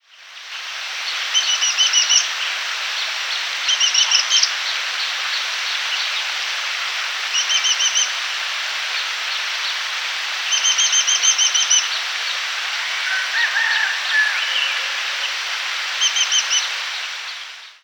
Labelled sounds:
Grey-breasted Prinia (Prinia hodgsonii)
- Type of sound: call
- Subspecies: confusa
- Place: Rubber & Paddy West of Luang Namtha, Luang Namtha Province, Laos
- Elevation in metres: 600
- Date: 2022-05-14 16:30